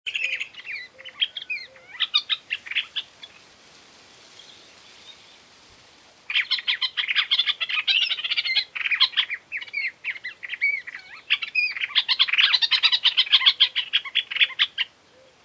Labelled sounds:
Suiriri Flycatcher (Suiriri suiriri)
- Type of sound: song
- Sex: female, male
- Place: Reserva do Setor Sítio de Recreio Caraíbas-Goiânia, Goiás, Brazil
- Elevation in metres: 750
- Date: 2017-08-23 08:45